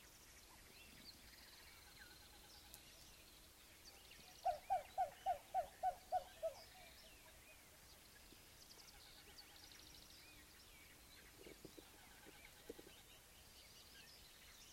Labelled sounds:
White-throated Tapaculo (Scelorchilus albicollis)
- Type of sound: song
- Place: Sector Granizo, P. N. La Campana, Chile
- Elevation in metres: 490
- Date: 2011-11-06 6:08